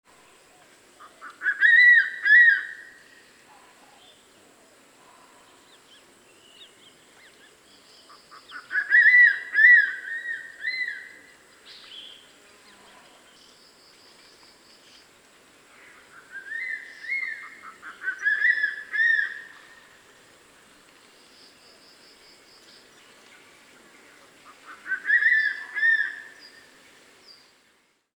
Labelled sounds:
Crested Serpent Eagle (Spilornis cheela)
- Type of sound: call
- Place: Prey Veng, Preah Vihear, Cambodia
- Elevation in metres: 90
- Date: 2012-12-26 13:26